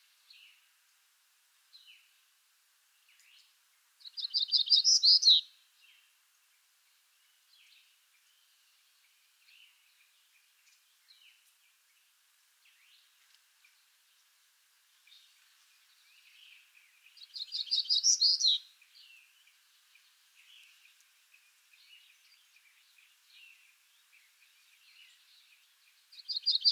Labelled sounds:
Black-throated Grey Warbler (Setophaga nigrescens)
- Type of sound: song